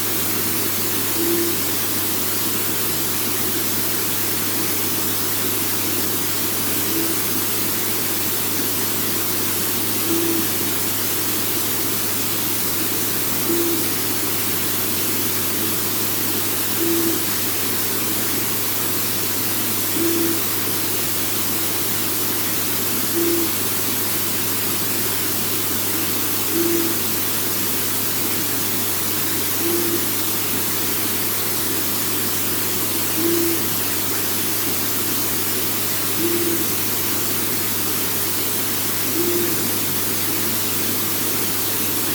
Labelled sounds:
Long-eared Owl (Asio otus)
- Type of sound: song